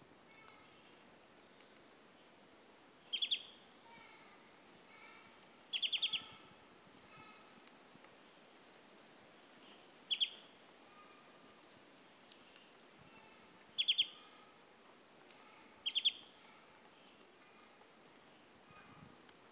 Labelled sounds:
Thick-billed Euphonia (Euphonia laniirostris)